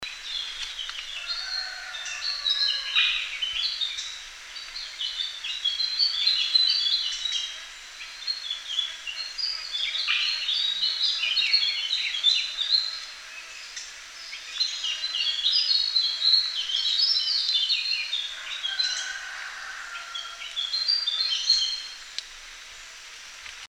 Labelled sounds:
Pemba White-eye (Zosterops vaughani)
- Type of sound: song
- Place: Ngezi Forest, Pemba, Tanzania
- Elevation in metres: 30
- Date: 1999-09-16 08:45